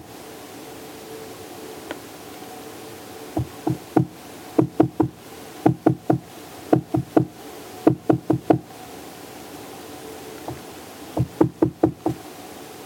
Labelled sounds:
Black Woodpecker (Dryocopus martius)
- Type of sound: drumming